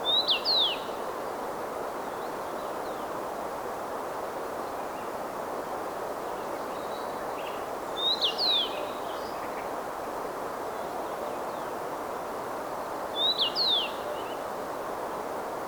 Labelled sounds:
Common Rosefinch (Carpodacus erythrinus)
- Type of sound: song